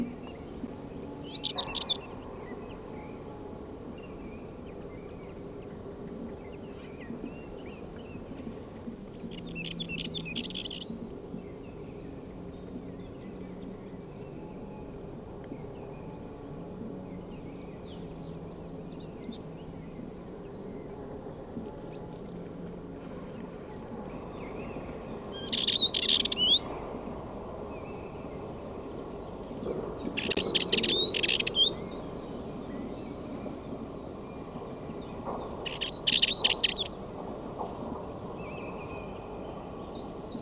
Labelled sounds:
Dartford Warbler (Curruca undata)
- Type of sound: song
- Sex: male
- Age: adult
- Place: Arrondissement de Mont-de-Marsan (near Arx), Landes, Nouvelle-Aquitaine, France
- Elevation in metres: 140
- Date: 2022-03-14 10:00